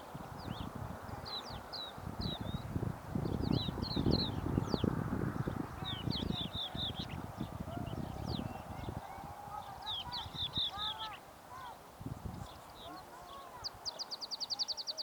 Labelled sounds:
Rufous-capped Lark (Calandrella eremica)
- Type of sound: song